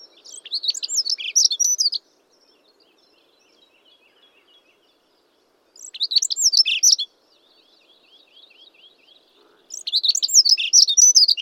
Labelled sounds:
Dunnock (Prunella modularis)
- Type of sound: song